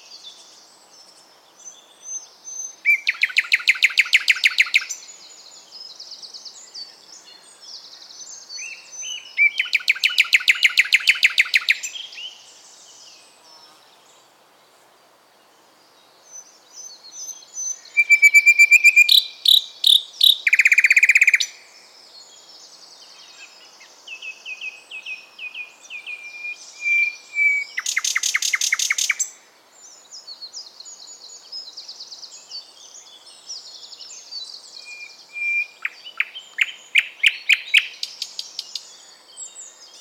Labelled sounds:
Thrush Nightingale (Luscinia luscinia)
- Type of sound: song